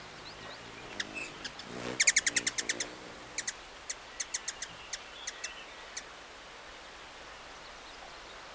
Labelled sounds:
Ruby-throated Hummingbird (Archilochus colubris)
- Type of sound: call
- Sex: female
- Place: 3 km south of Fishing Lake, SK, Canada
- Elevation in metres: 550
- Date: 2015-06-10 17:56
- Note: Recorded using a Sennheiser ME64 /K6 mic and a Olympus LS-14 recorder. Modifications: HPF 1000 @ 6dB roll-off. Amp 10.0 Female RTHU at feeder. Can hear creaking feeder in background